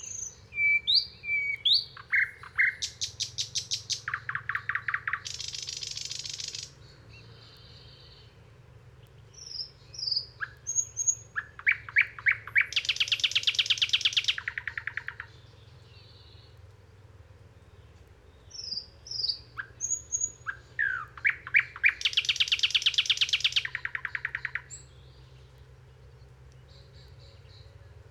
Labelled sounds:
Thrush Nightingale (Luscinia luscinia)
- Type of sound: song